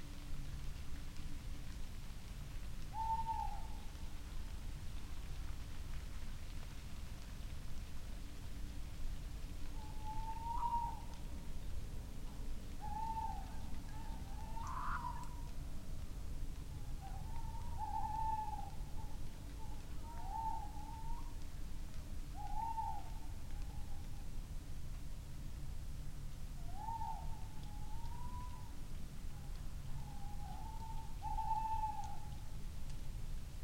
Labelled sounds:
Tawny Owl (Strix aluco)
- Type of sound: call